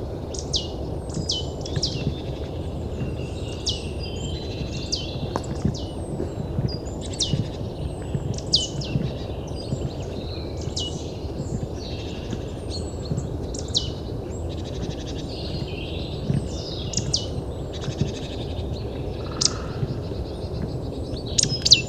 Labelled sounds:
Marsh Tit (Poecile palustris)
- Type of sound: call